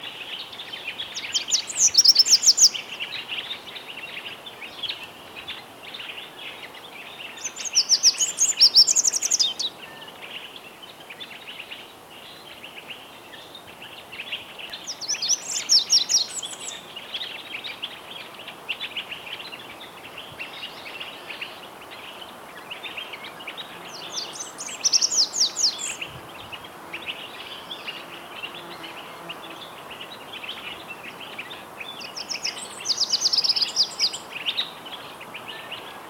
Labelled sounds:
Red Warbler (Cardellina rubra)
- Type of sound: song
- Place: Cerro San Felipe (La Cumbre), Oaxaca, Mexico
- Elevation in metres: 2600
- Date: 2001-03-21 11:00
- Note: ID certainty 100%. (Archiv. tape 125 side B track 11 seq. A)